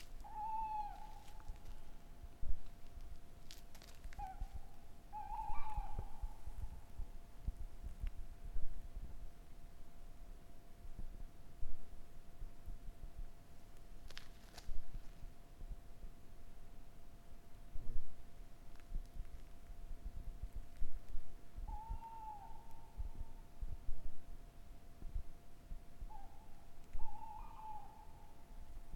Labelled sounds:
Tawny Owl (Strix aluco)
- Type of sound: call, song
- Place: Harburg (near Hanstedt), Niedersachsen, Germany
- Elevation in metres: 120
- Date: 2017-04-29 21:00